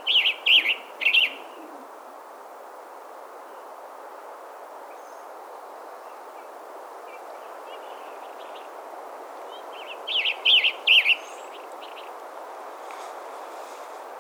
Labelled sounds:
Western Tanager (Piranga ludoviciana)